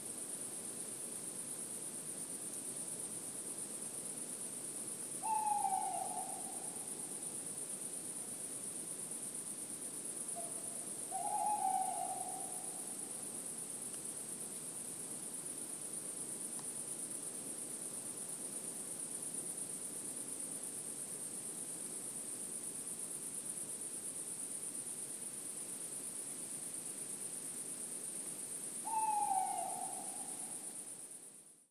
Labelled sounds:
Tawny Owl (Strix aluco)
- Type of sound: song